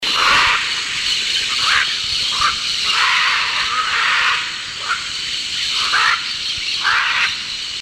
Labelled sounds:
Scarlet Macaw (Ara macao)
- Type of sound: call, calls
- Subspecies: macao
- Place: Orellana: Añangu, s-bank Río Napo, Ecuador
- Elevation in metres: 220
- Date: 1992-01-23 10:15